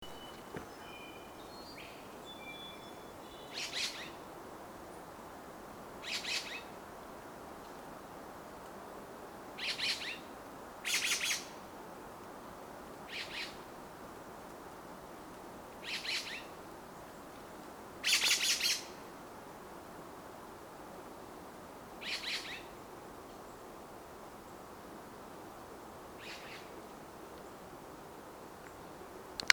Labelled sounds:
Black-throated Jay (Cyanolyca pumilo)
- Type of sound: duet, song
- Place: Carretera al Nor-oeste de Rancho Ebenezer, Departamento de Francisco Morazán, Honduras
- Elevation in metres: 1700
- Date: 2018-04-01 10:00